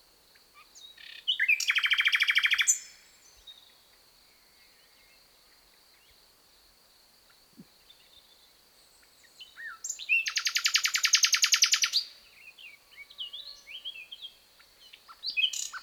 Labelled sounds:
Common Nightingale (Luscinia megarhynchos)
- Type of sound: song